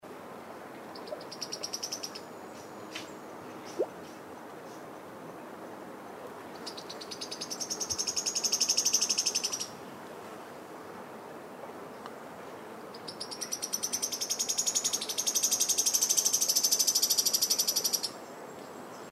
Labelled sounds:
Sharp-tailed Streamcreeper (Lochmias nematura)
- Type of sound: song
- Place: Córrego Bebedouro, Patrocínio, Minas Gerais state, Brazil
- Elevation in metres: 1000
- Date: 2021-06-03 11:30